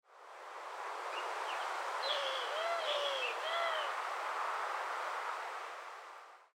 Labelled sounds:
Eurasian Collared Dove (Streptopelia decaocto)
- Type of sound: call
- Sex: female, male
- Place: Mława (near Mlawa), Mława County, Mazowieckie, Poland
- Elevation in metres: 150
- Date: 2014-05-15 19:30
- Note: Pair of birds - calls during copulation